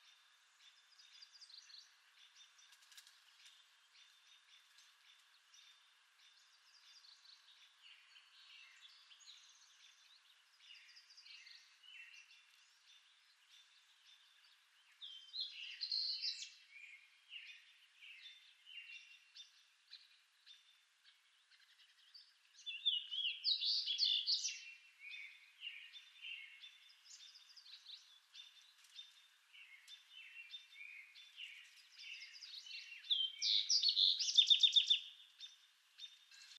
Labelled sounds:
Slate-colored Fox Sparrow (Passerella schistacea)
- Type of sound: song